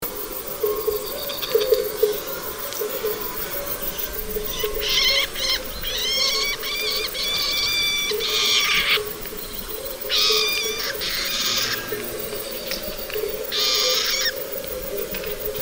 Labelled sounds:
Red-backed Shrike (Lanius collurio)
- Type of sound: begging call, call
- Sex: female
- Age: juvenile
- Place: Bocchigliero, Province of Cosenza, Calabria, Italy
- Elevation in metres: 1200
- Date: 2013-07-27 19:00
- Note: Calls of female and large nestlings